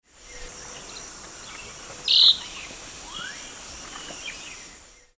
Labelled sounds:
Mottle-backed Elaenia (Elaenia gigas)
- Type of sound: call
- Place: Cocha Machuwasi, Manu, Madre de Dios, Peru
- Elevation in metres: 480
- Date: 2016-12-27